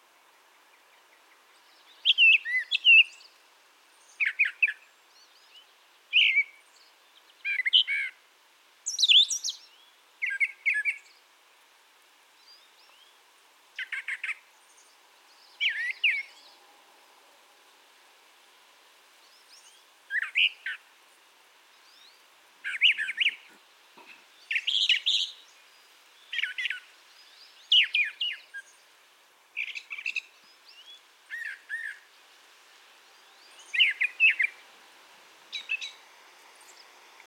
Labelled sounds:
Brown Thrasher (Toxostoma rufum)
- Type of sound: song